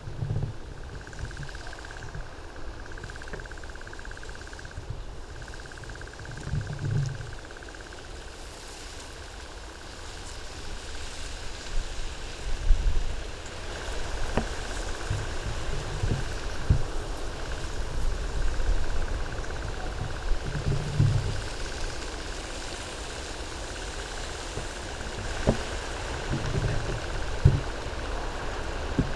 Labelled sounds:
European Nightjar (Caprimulgus europaeus)